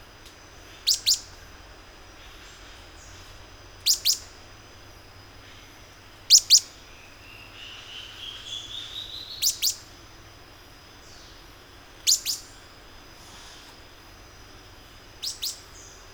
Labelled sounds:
Spot-backed Antbird (Hylophylax naevius)
- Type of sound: call